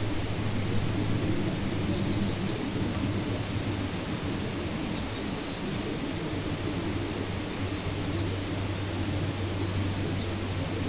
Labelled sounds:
Tablas Fantail (Rhipidura sauli)
- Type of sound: masl call